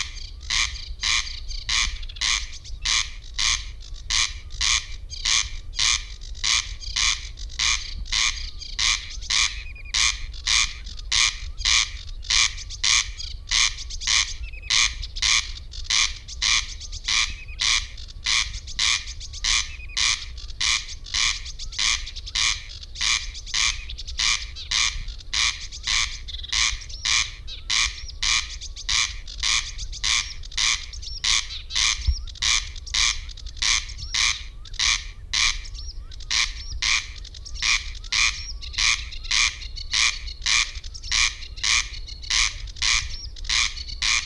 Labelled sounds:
Corn Crake (Crex crex)
- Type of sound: song